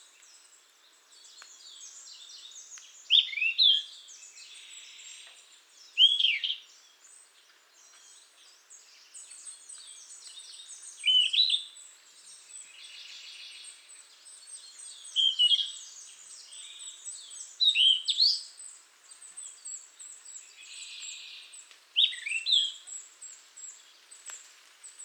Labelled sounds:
Yellow-rumped Flycatcher (Ficedula zanthopygia)
- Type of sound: song